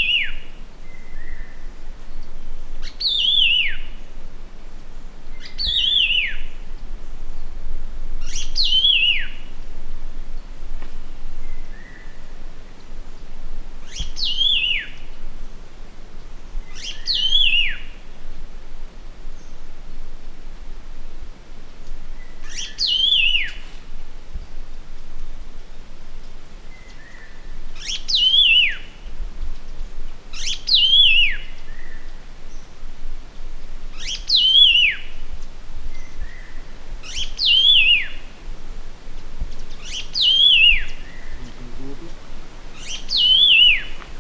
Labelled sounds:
Scaly Laughingthrush (Trochalopteron subunicolor)
- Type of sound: call